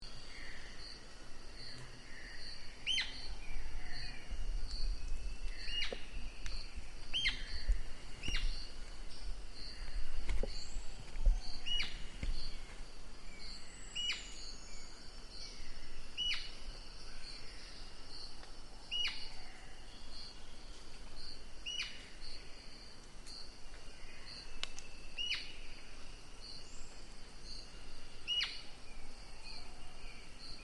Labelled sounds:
Amazonian Royal Flycatcher (Onychorhynchus coronatus)
- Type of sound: song
- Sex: male
- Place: Cristalino Jungle Lodge, MT, Brazil
- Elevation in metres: 260
- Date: 2011-09-21 06:40
- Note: Natural downslurred notes from bird 12m away, 2m off ground. (Same session as XC129855). Recorded near the boat landing for the Serra trail in igapo